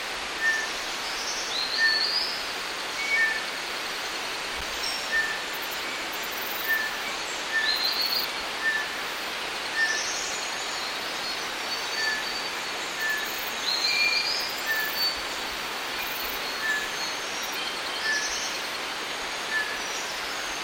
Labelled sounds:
Maroon-breasted Philentoma (Philentoma velata)
- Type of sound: call, song
- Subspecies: caesia
- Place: Paya Maga, Sarawak, Borneo, Malaysia
- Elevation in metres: 1200
- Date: 2014-11-02 09:00